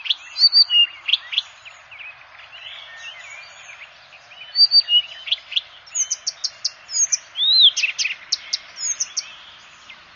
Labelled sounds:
Blyth's Reed Warbler (Acrocephalus dumetorum)